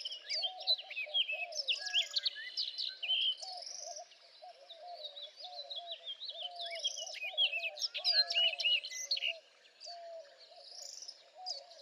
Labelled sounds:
Orchard Oriole (Icterus spurius)
- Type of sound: song